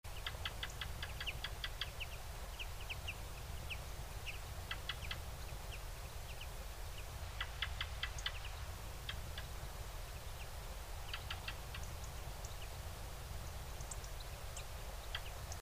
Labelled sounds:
Ring Ouzel (Turdus torquatus)
- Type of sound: call
- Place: campos de hernán perea, sierra de segura, jaén, andalucía, Spain
- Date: 2017-10-14
- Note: Bebiendo en un charco que forma una pequeña surgencia de agua en una zona de altiplano con algunos matorrales llenos de fruto